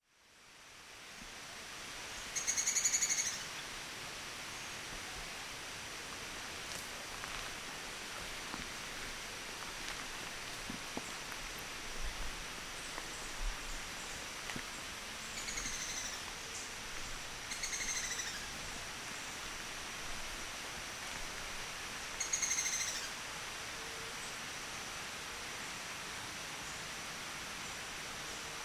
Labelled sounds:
Sepia-capped Flycatcher (Leptopogon amaurocephalus)
- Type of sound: song
- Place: Road to Carra Iguana, El Valle de Antón, Antón, Provincia de Coclé, Panama
- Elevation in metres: 650
- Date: 2018-07-12 08:30